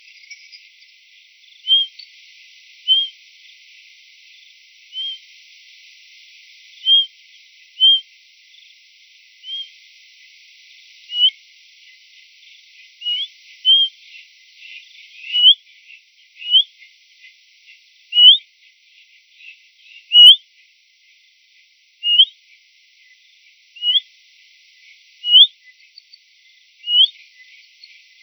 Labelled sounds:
Rufous-naped Lark (Mirafra africana)
- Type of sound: call
- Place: Klerksdorp, Southern DC, North West, South Africa
- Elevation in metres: 1400
- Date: 2018-01-05 06:30